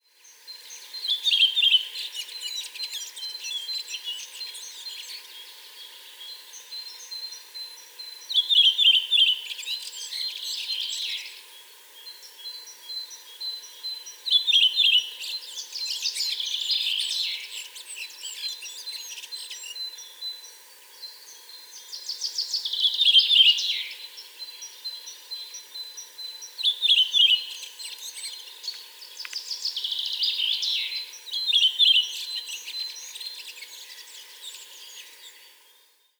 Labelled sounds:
Redwing (Turdus iliacus)
- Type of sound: song
- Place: Laajalahti, Espoo, Uusimaa, Finland
- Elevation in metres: 20
- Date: 2019-04-03 08:22